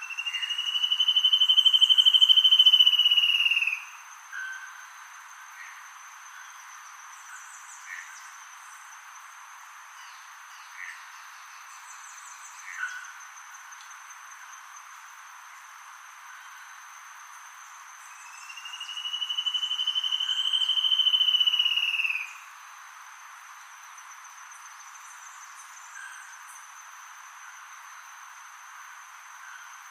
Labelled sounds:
Spot-backed Antshrike (Hypoedaleus guttatus)
- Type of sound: song